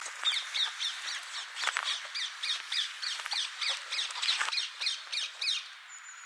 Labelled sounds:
Rose-ringed Parakeet (Psittacula krameri)
- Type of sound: call, flight call
- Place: Kensington Garden, London, England, United Kingdom
- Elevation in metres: 30
- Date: 2016-02-26 07:30
- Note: Flocks of this introduced birds flying around in the park